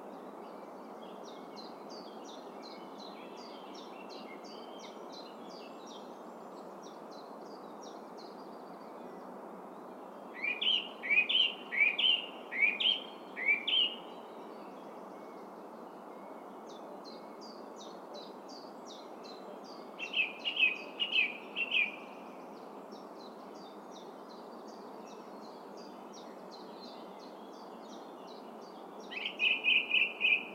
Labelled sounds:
Song Thrush (Turdus philomelos)
- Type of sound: song